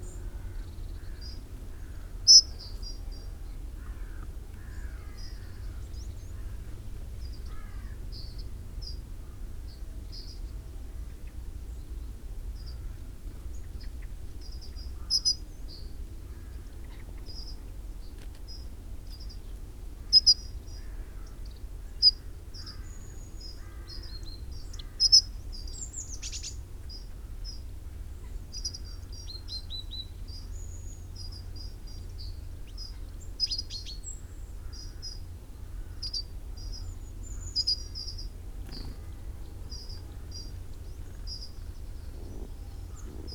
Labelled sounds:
Dunnock (Prunella modularis)
- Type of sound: call